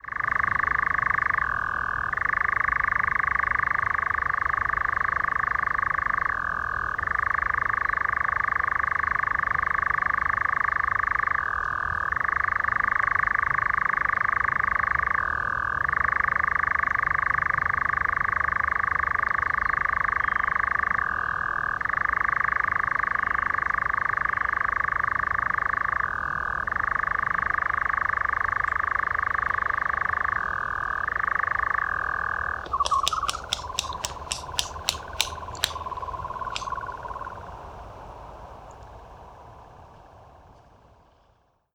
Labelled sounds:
European Nightjar (Caprimulgus europaeus)
- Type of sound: flight call, song
- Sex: male
- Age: adult
- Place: Cassano All’Ionio, Province of Cosenza, Calabria, Italy
- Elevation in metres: 0
- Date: 2023-05-21 20:28